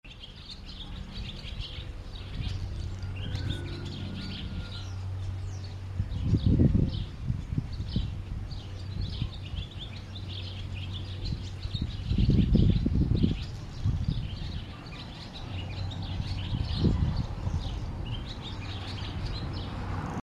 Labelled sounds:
Barn Swallow (Hirundo rustica)
- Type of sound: song
- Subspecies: rustica
- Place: Toky, Pidvolochys'kyi district, Ternopil's'ka oblast, Ukraine
- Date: 2013-07-09